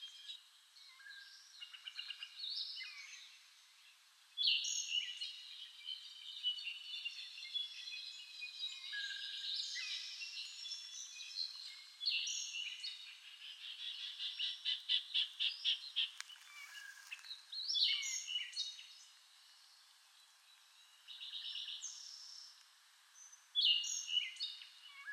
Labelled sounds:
Orange-billed Nightingale-Thrush (Catharus aurantiirostris)
- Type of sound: song